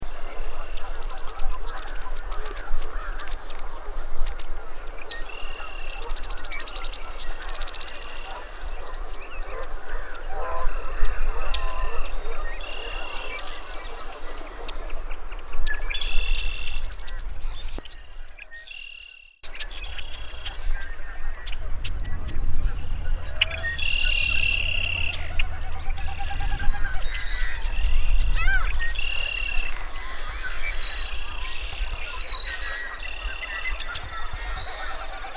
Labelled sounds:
Brown-headed Cowbird (Molothrus ater)
- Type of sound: km south of Fishing Lake, SK flight whistles from male
- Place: Canada
- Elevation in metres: 3
- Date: 2013-05-16 07:48